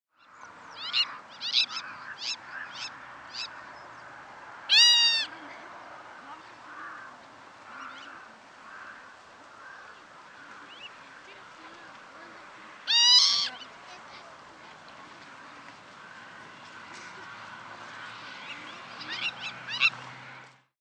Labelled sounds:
Spot-breasted Lapwing (Vanellus melanocephalus)
- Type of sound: call
- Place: Dinsho wetlands, Ethiopia
- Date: 2015-12-09 13:00